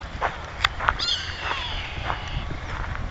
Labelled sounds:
Yellow-headed Caracara (Milvago chimachima)
- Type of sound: song
- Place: Santo Domingo, Mérida, Venezuela
- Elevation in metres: 1600
- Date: 2011-03-09